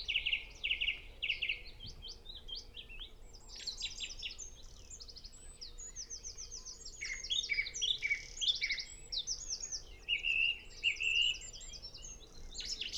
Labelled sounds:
Song Thrush (Turdus philomelos)
- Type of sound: song